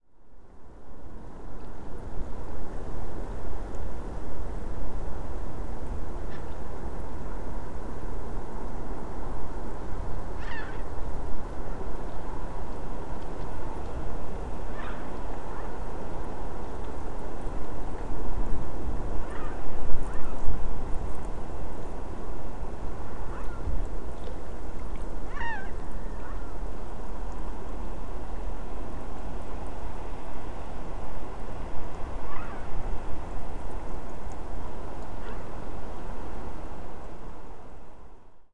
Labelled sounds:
Mute Swan (Cygnus olor)
- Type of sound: call
- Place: Robertsfors Ö, Robertsfors Municipality, Västerbottens län, Sweden
- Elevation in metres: 0
- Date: 2022-10-17 17:30